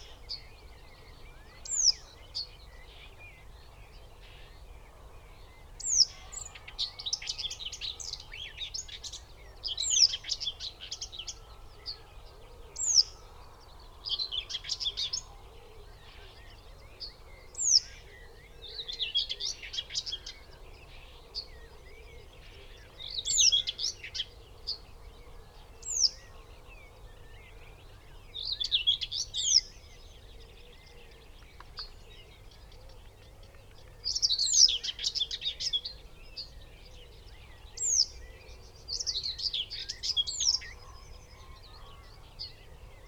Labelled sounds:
Western Yellow Wagtail (Motacilla flava)